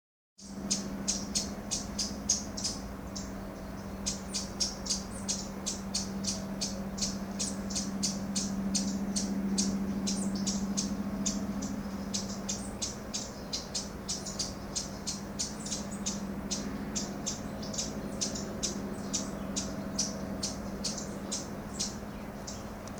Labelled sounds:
Ovenbird (Seiurus aurocapilla)
- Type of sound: call
- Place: Lakeview Drive Ponds, Bahamas
- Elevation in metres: 10
- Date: 2014-12-12 07:30